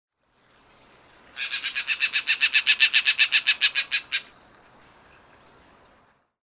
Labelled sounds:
Green Jay (Cyanocorax luxuosus)
- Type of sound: call
- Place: Santa Ana National Wildlife Refuge, Texas, United States
- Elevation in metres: 30
- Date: 2017-12-17 15:50